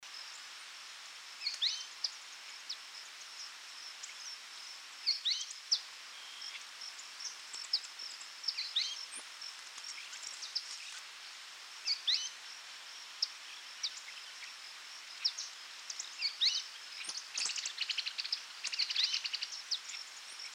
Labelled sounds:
Sooty-fronted Spinetail (Synallaxis frontalis)
- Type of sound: call
- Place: 3km southeast of Palomitas, Salta, Argentina
- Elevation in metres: 900